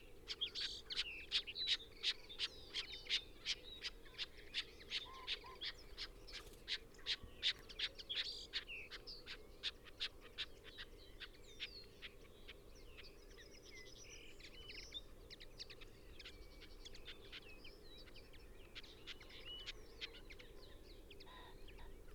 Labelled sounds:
Red-legged Partridge (Alectoris rufa)
- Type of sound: call